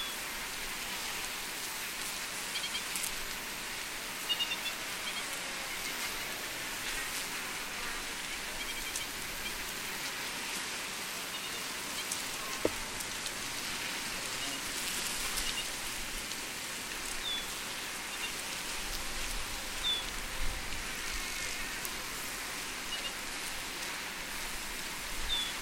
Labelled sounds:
Corsican Finch (Carduelis corsicana)
- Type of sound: call